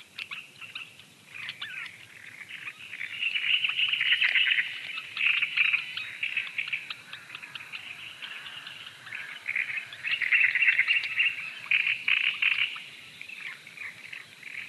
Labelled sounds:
Great Reed Warbler (Acrocephalus arundinaceus)
- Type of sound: song